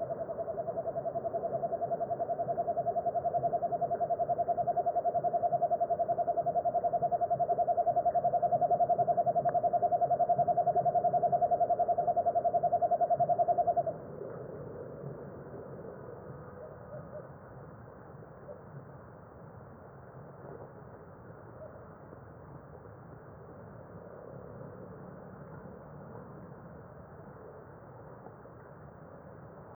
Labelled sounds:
Yungas Screech Owl (Megascops hoyi)
- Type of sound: call